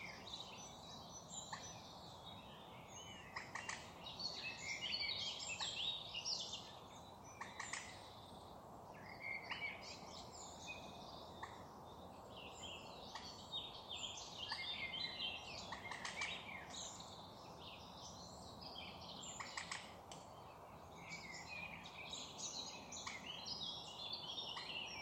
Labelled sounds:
Common Moorhen (Gallinula chloropus)
- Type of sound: alarm call